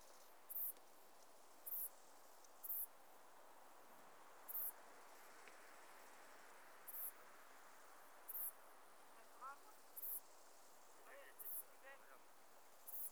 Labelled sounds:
Ephippiger diurnus
- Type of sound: calling song